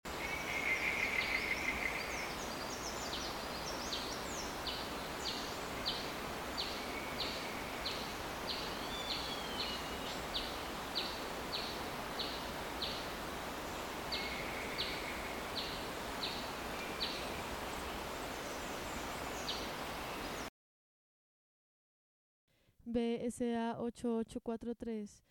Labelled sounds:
Common Bush Tanager (Chlorospingus flavopectus)
- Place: Vereda Carrizal, Sisavita, Colombia
- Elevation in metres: 2380
- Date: 2002-03-25